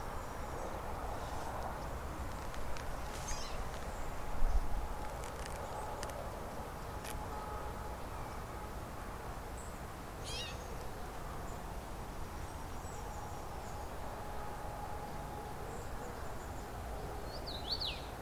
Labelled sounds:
Common Rosefinch (Carpodacus erythrinus)